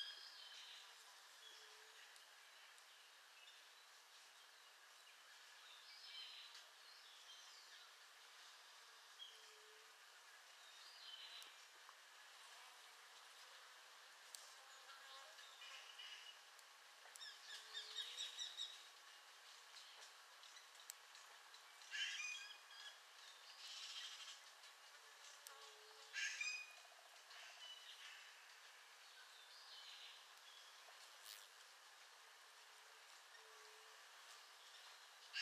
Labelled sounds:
Bat Falcon (Falco rufigularis)
- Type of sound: call